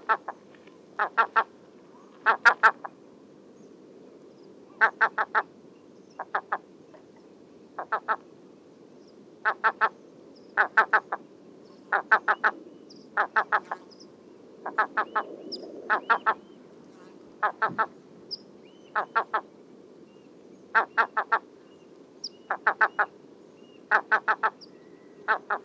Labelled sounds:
Great Black-backed Gull (Larus marinus)